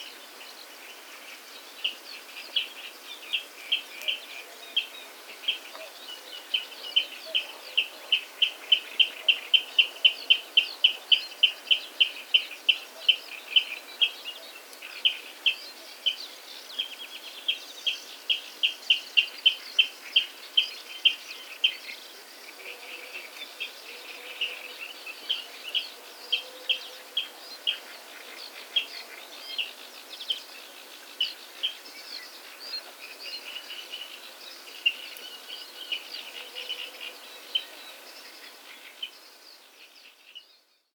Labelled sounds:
Water Rail (Rallus aquaticus)
- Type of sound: song